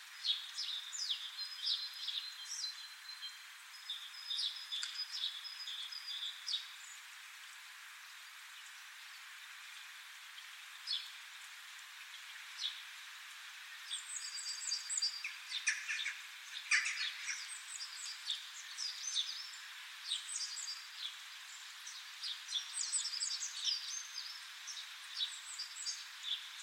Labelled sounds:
House Sparrow (Passer domesticus)
- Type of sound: call